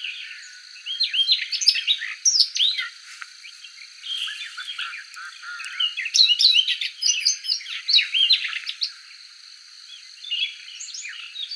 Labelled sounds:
Siberian Rubythroat (Calliope calliope)
- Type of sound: song